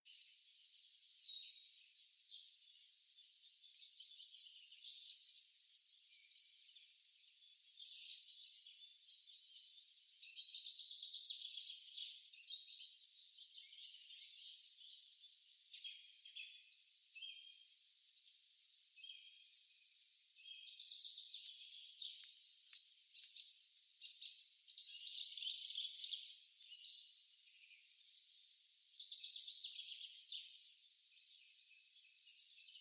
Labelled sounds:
Short-toed Treecreeper (Certhia brachydactyla)
- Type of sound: call, song
- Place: Donji Andrijevci, Općina Donji Andrijevci, Brodsko-posavska županija, Croatia
- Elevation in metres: 110
- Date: 2021-06-11 08:30